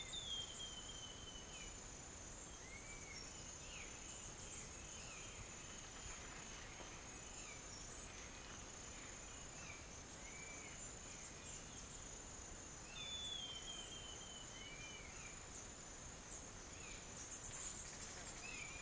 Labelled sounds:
Cinnamon Becard (Pachyramphus cinnamomeus)
- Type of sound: song